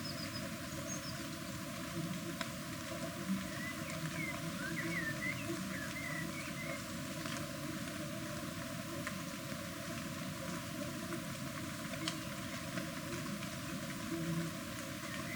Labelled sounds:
Common Blackbird (Turdus merula)